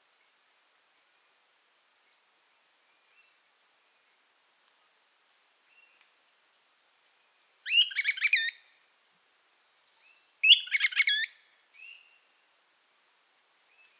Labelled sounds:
Nutting's Flycatcher (Myiarchus nuttingi)
- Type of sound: call